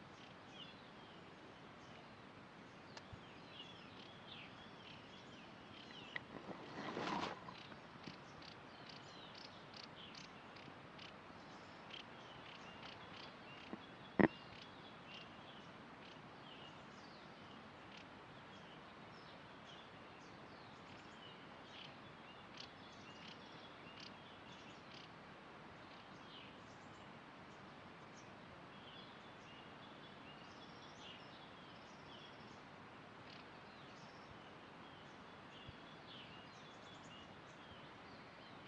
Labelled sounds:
White-throated Wren-Babbler (Napothera pasquieri)